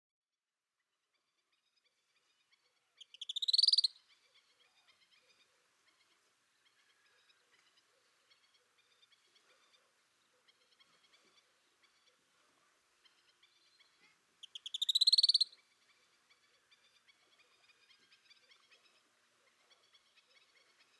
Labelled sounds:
Tropical Kingbird (Tyrannus melancholicus)
- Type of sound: song
- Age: adult
- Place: Pesqueria Puerto Paloma, San Pedro Tapanatepec, Oaxaca, Mexico
- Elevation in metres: 0
- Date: 2013-08-09 14:30